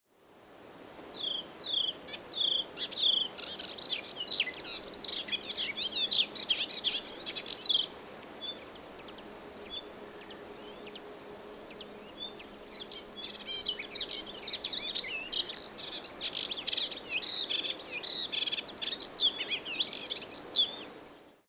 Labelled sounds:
Melodious Warbler (Hippolais polyglotta)
- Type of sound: song
- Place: Aiguamolls de l'Empordà, Girona, Catalonia, Spain
- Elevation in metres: 0
- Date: 2012-05-03 10:00